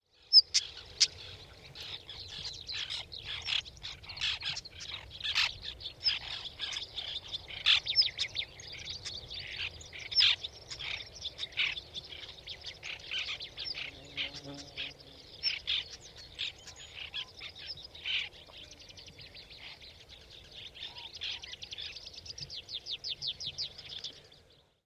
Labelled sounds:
White-winged Tern (Chlidonias leucopterus)
- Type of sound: flight call
- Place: Muraviovka Park, Russian Federation
- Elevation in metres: 120
- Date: 2016-06-09 14:18